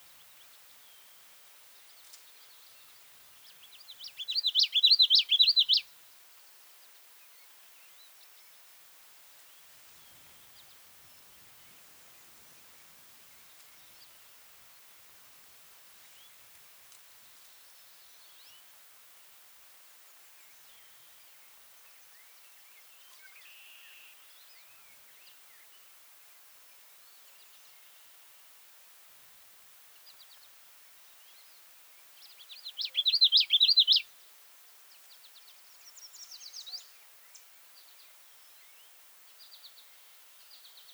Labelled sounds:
Common Yellowthroat (Geothlypis trichas)
- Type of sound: song
- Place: Kawartha Lakes (near Kirkfield), Kawartha Lakes, Ontario, Canada
- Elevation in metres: 260
- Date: 2023-05-25 08:30